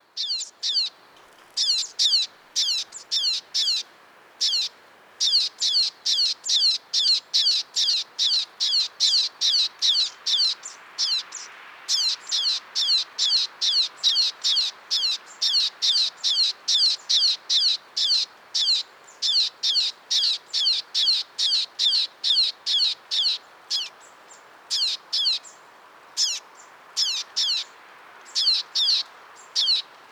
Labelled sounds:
Variable Sunbird (Cinnyris venustus)
- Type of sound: call
- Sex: male
- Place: Nyanga, Manicaland, Zimbabwe
- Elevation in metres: 1900
- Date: 1995-04-17 06:00